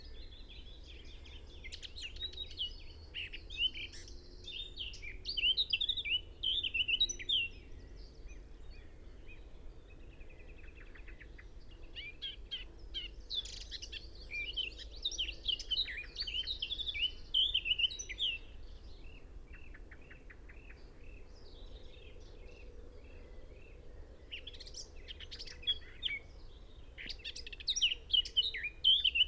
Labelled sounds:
Eurasian Blackcap (Sylvia atricapilla)
- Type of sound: song
- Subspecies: atricapilla
- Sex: male
- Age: adult
- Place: Ryedale District (near West Lutton), North Yorkshire, England, United Kingdom
- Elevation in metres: 100
- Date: 2022-05-18 07:26